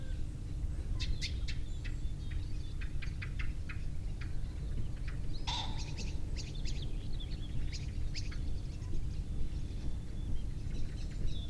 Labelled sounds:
Common Pheasant (Phasianus colchicus)
- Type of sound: call
- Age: adult
- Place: Ryedale District, (nearHelperthorpe) North Yorkshire, England, United Kingdom
- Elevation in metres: 80
- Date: 2022-01-02 07:18
- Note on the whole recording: Pheasant territorial call ... xlr SASS pointing skyawards to Zoom H5 ... time edited ... unattended recording ... background noise